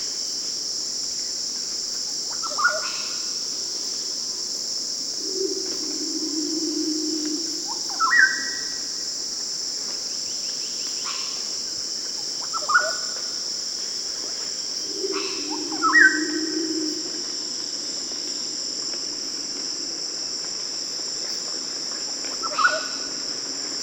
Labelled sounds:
Dusky-brown Oriole (Oriolus phaeochromus)
- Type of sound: song